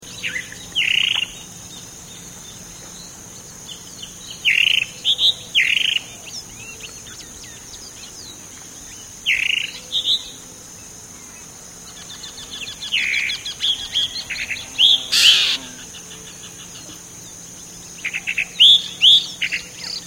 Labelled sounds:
White-banded Mockingbird (Mimus triurus)
- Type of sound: song
- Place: Near Trinidad, along the road to Santa Cruz, Beni, Bolivia
- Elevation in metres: 125
- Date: 1997-02-18 17:00